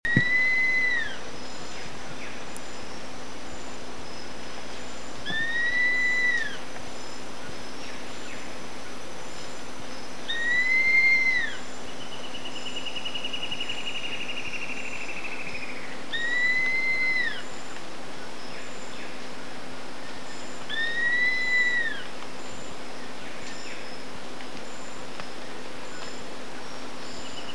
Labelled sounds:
Rufous-tailed Flatbill (Ramphotrigon ruficauda)
- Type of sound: song
- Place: Brazil Cristalino Jungle Lodge, MT, Brazil